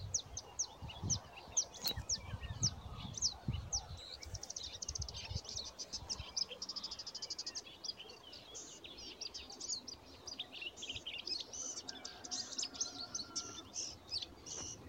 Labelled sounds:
Marsh Warbler (Acrocephalus palustris)
- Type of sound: song